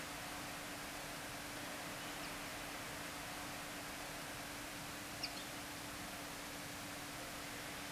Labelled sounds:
Common Linnet (Linaria cannabina)
- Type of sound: call, flight call, nocturnal flight call
- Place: Rochefort, Charente-Maritime, Nouvelle-Aquitaine, France
- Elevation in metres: 10
- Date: 2023-08-30 22:30